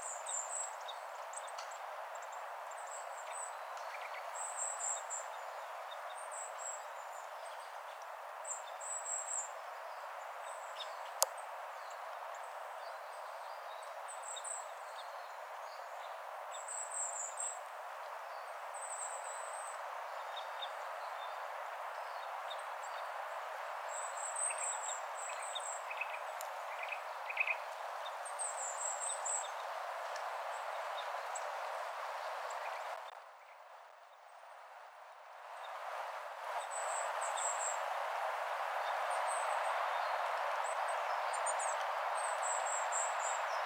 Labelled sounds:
Goldcrest (Regulus regulus)
- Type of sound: call